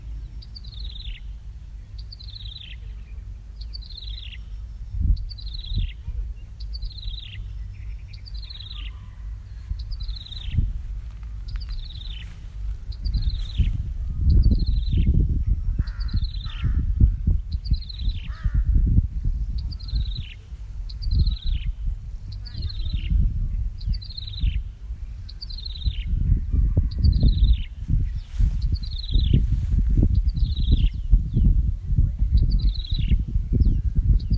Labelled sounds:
Yellow-bellied Prinia (Prinia flaviventris)
- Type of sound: call
- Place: Ketam Quarry, Singapore
- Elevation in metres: 10
- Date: 2021-12-06 10:30